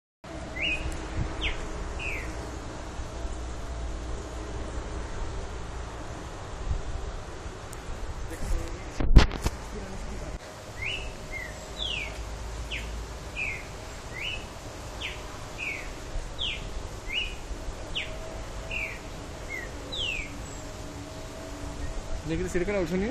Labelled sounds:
Streaked Saltator (Saltator striatipectus)
- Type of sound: song
- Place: Ibagué, Ibagué, Tolima, Colombia
- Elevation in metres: 1200
- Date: 2016-03-16 10:30
- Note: la grabacion fue con un telefono celular, Bosque pre-montano, se observo el ave perchada en una rama cerca a la copa del arbol, de color cafe o marron en sus alas y su pecho y andomen blanco y lila. De un tamaño de unos 15 a 20 cm de grande